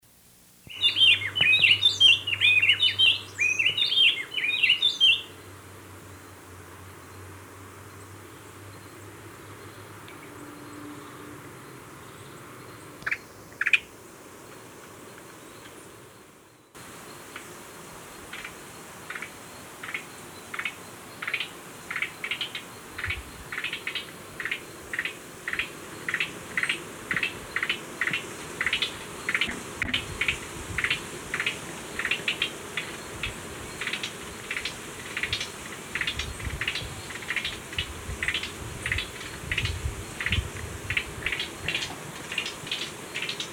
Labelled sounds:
Grey-breasted Wood Wren (Henicorhina leucophrys)
- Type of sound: call, duet
- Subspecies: leucophrys
- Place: Azuay: Arenales, right bank of Río Paute, Ecuador
- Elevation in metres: 2350
- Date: 1993-02-12